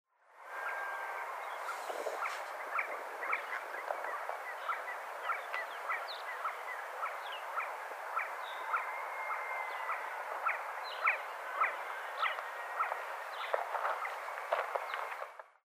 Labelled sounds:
Sand Partridge (Ammoperdix heyi)
- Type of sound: song
- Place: Wadi Tiwi, Oman
- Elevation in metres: 50
- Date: 2012-12-17 06:15
- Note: Distant song